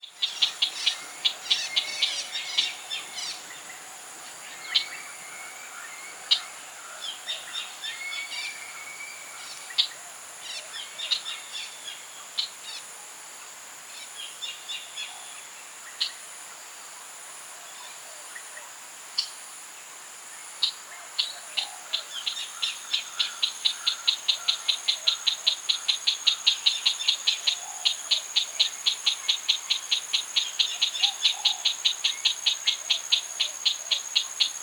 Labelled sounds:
Slaty-breasted Rail (Lewinia striata)
- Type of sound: call
- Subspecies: gularis
- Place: Bukit Gombak Park Community Garden (near Singapore), Singapore
- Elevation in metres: 40
- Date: 2024-01-01 15:00